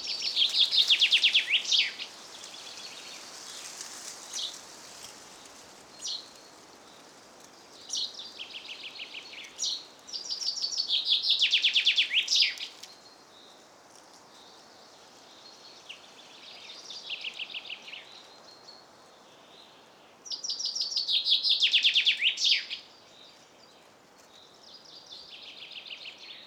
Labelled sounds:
Common Chaffinch (Fringilla coelebs)